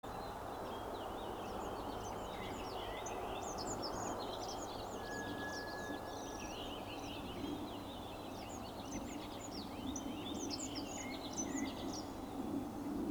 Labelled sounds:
Olive-backed Pipit (Anthus hodgsoni)
- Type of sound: song
- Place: Surgutsky District, Khanty-Mansiyskiy avtonomnyy okrug, Russian Federation
- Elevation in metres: 60
- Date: 2018-05-29 02:30